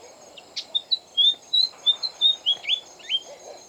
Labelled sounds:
White-spotted Fantail (Rhipidura albogularis)
- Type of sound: song
- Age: adult
- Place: Hanchinal, Bijapur, Karnataka, India
- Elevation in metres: 550
- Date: 2020-03-31 06:30